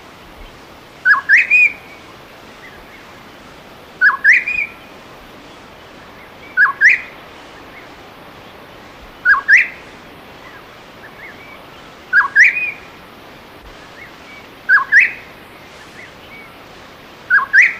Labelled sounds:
Black-streaked Scimitar Babbler (Erythrogenys gravivox)
- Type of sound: song